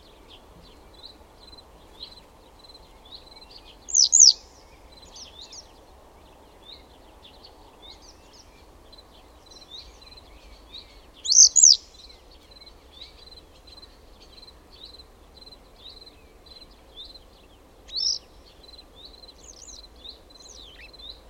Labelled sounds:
Western Yellow Wagtail (Motacilla flava)
- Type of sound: song